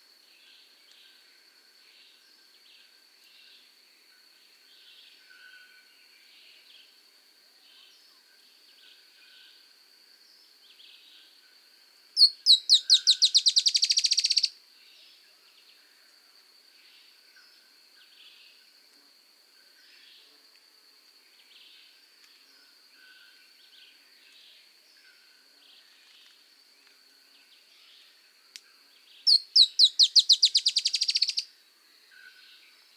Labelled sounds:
Dusky-tailed Antbird (Drymophila malura)
- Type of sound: song